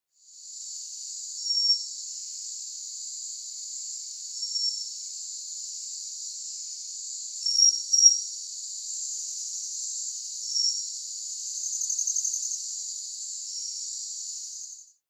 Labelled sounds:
White-crowned Forktail (Enicurus leschenaulti)